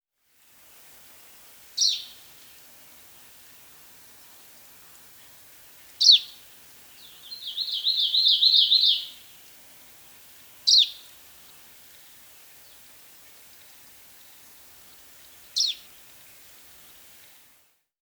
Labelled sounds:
Painted Whitestart (Myioborus pictus)
- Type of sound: call, song
- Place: Madera Canyon area, AZ, United States
- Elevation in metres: 1500
- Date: 2022-05-04 06:33